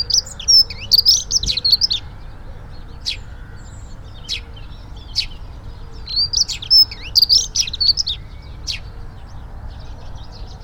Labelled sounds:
Eurasian Tree Sparrow (Passer montanus)
- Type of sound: call